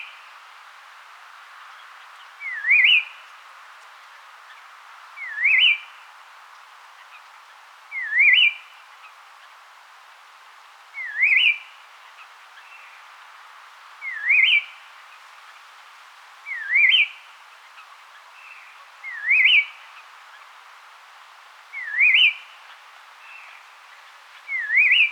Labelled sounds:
Chestnut-crowned Laughingthrush (Trochalopteron erythrocephalum)
- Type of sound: song